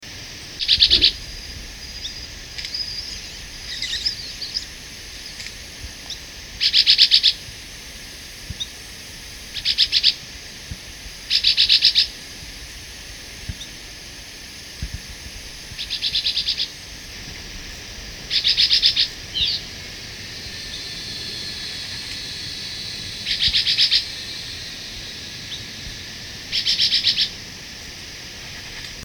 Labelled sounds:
Chestnut-bellied Euphonia (Euphonia pectoralis)
- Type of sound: call, song
- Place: Condomínio Fazenda da Ilha, Embu-guaçu - SP, Brazil
- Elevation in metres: 400
- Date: 2011-03-18 11:02
- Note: Single Bird after playback